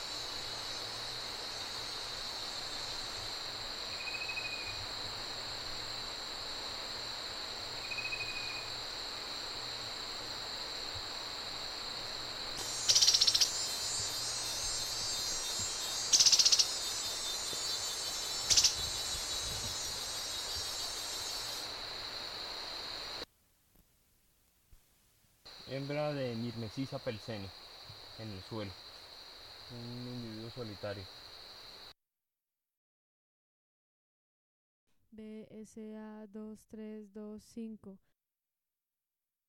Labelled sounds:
Grey-bellied Antbird (Ammonastes pelzelni)
- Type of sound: call